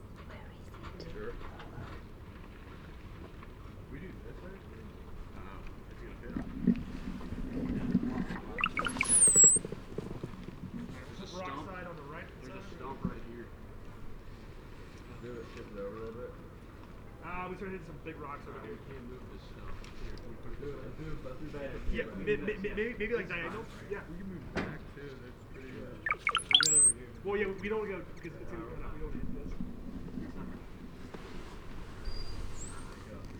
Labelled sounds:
Brown-headed Cowbird (Molothrus ater)
- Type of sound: song